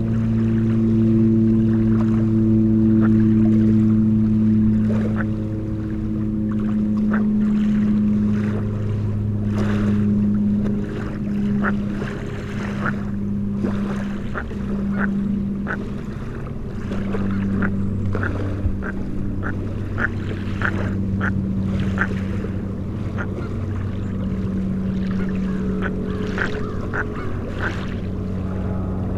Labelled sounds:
Common Merganser (Mergus merganser)
- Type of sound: call